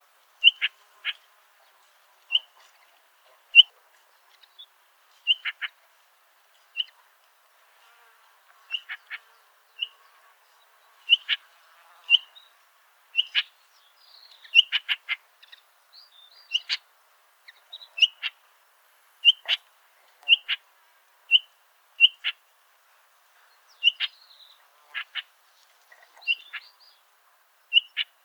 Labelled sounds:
Common Rock Thrush (Monticola saxatilis)
- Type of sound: alarm call
- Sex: male
- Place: Micigliano, Provincia di Rieti, Lazio, Italy
- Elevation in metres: 1900
- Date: 2015-07-08 10:30